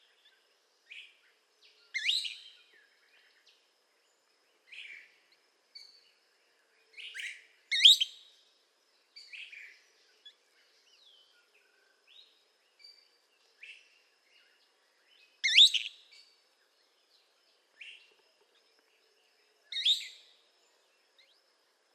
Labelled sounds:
Thick-billed Kingbird (Tyrannus crassirostris)
- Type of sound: call